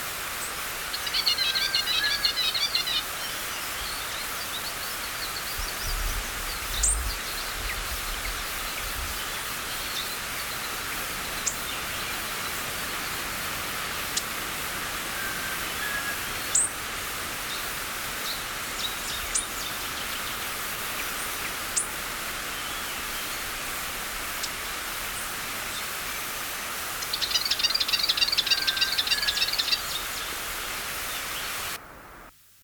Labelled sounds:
Scarlet-bellied Mountain Tanager (Anisognathus igniventris)